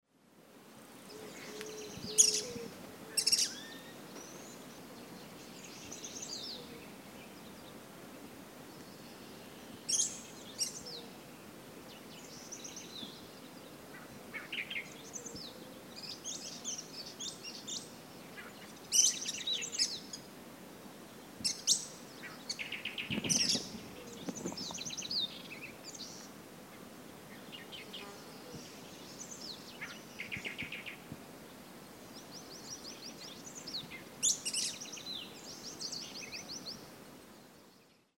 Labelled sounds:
Baird's Flycatcher (Myiodynastes bairdii)
- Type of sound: call
- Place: Reserva Natural La Ceiba (Zapotillo - Loja) Malvas, Ecuador
- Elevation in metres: 260
- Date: 2015-02-21 08:30
- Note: Malvas - Sampling Point 2